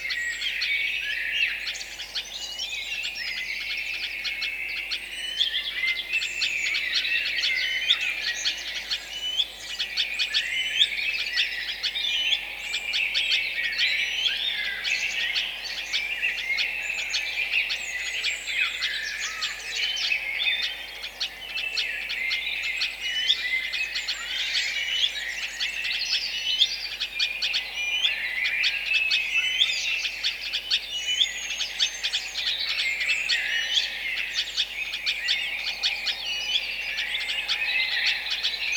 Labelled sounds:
Green Sandpiper (Tringa ochropus)
- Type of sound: alarm call
- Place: Hov, Uppsala, Uppsala län, Sweden
- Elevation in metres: 30
- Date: 2017-04-28 04:00
- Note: Sitting next to a pond